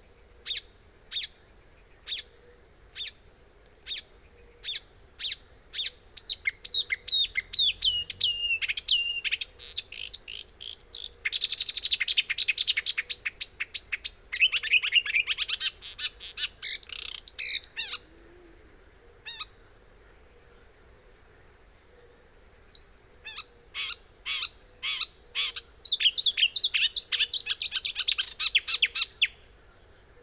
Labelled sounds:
Marsh Warbler (Acrocephalus palustris)
- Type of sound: song